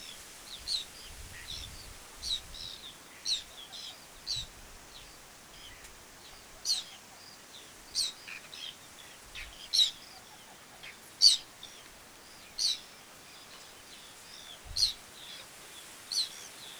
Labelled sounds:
Whiskered Tern (Chlidonias hybrida)
- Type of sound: begging call, call
- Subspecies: hybrida
- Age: adult, juvenile
- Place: Tiszacsege, Balmazújvárosi, Hajdú-Bihar, Hungary
- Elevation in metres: 80
- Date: 2010-09-02 17:00
- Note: Unmodified. Hortobágy Fishponds, a fishpond with plenty of floating vegetation. Whiskered Tern fledlings begging for food, with adult calls in the background